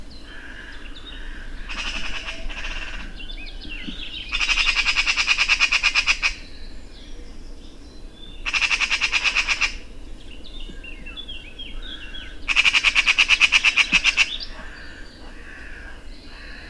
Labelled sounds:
Eurasian Magpie (Pica pica)
- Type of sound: call
- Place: Ordizan, Hautes-Pyrénées, Languedoc-Roussillon Midi-Pyrénées, France
- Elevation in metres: 500
- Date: 2016-05-23 06:30
- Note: Recorded with Tascam DR05 and amplified parabole Wildtronics, mono model - Normalized with Audacity - Habitat : open land with loak trees